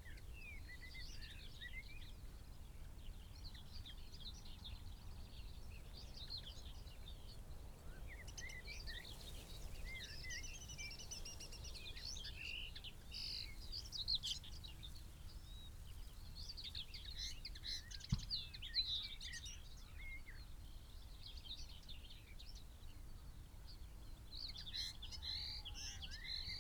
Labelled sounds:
Common Whitethroat (Curruca communis)
- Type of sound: song